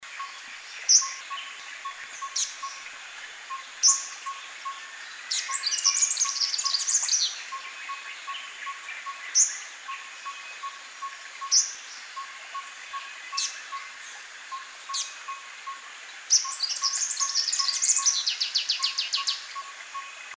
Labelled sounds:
Northern Double-collared Sunbird (Cinnyris reichenowi)
- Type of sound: song
- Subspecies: reichenowi
- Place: Rondo Retreat garden and nearby trail system, Kakamega Forest, Kakamega County, Kenya
- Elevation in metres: 1600
- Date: 2018-11-24 11:14